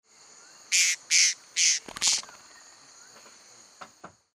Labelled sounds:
Orange-fronted Hanging Parrot (Loriculus aurantiifrons)
- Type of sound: Calls
- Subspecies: meeki
- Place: Nekiei, Wario River, East Sepik Province, Papua New Guinea
- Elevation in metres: 65
- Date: 2011-02-27 09:15
- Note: Mist-netted male, on release